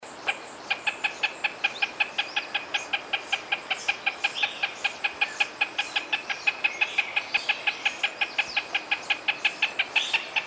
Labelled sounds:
Pinto's Spinetail (Synallaxis infuscata)
- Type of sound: aggressive call
- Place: Serra do Quengo, Usina Frei Caneca, Jaqueira, Pernambuco, Brazil
- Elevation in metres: 750
- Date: 2003-10-03 8:20
- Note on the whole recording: DCB 458-10